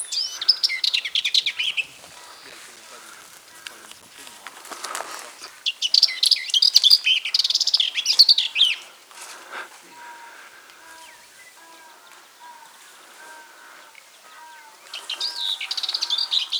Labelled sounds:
Lesser Whitethroat (Curruca curruca)
- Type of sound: song
- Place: Al-Qadisiya, Bsaira District, Tafilah Governorate, Jordan
- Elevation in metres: 1300
- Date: 2023-04-06 16:00